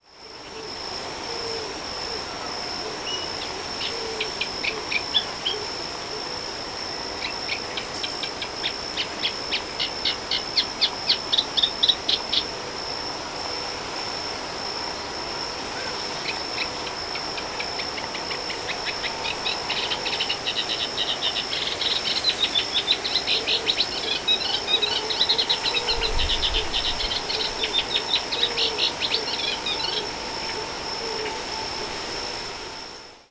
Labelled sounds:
Eurasian Reed Warbler (Acrocephalus scirpaceus)
- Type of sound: song
- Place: Marjal dels Moros (Sagunt), Valencia, Comunidad Valenciana, Spain
- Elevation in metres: 0
- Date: 2020-06-18 08:51